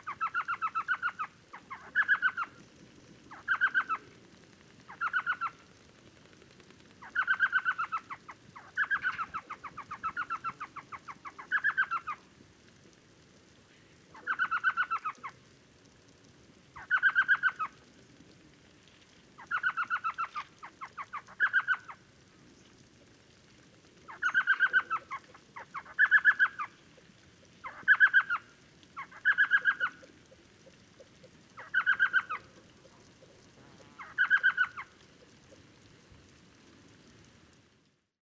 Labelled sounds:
Elf Owl (Micrathene whitneyi)
- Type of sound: call